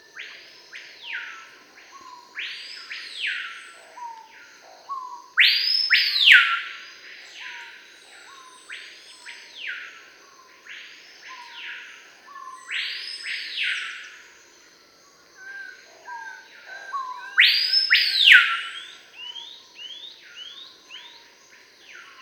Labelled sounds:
Plain-winged Antshrike (Thamnophilus schistaceus)
- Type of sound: song